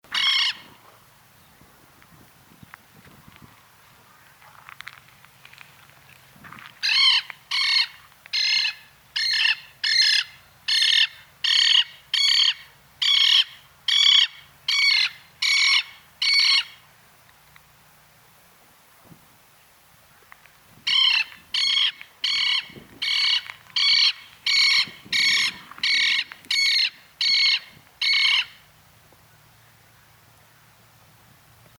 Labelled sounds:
Southern Lapwing (Vanellus chilensis)
- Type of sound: call
- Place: Sarmiento, Chubut, Argentina
- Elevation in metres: 280
- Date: 2018-02-11 14:00
- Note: In marshy pasture about 50ft away